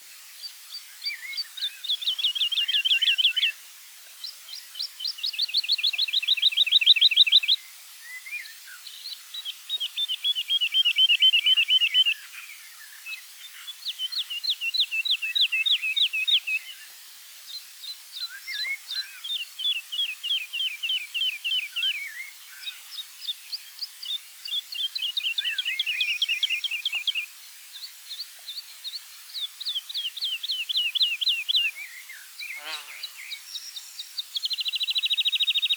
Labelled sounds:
Woodlark (Lullula arborea)
- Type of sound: song
- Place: Montaud, Hérault, Occitanie, France
- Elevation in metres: 120
- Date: 2017-05-27 09:00